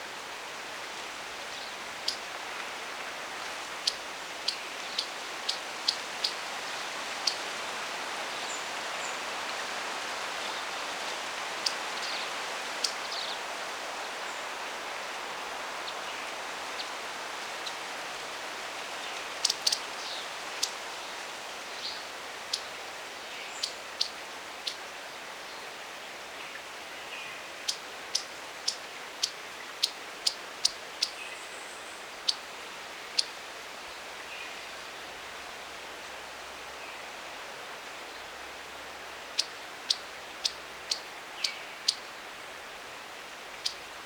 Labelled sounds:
Mauritius Fody (Foudia rubra)
- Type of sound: call
- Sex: male
- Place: Savanne Hiking Trail, Savanne District, Mauritius
- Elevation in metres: 700
- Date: 2017-10-05 12:20
- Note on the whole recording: Feeding on a Bottle-brush tree. High-pass filtered (1500Hz, 6dB)